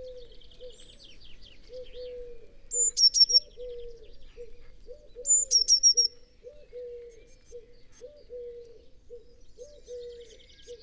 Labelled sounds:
Eurasian Blue Tit (Cyanistes caeruleus)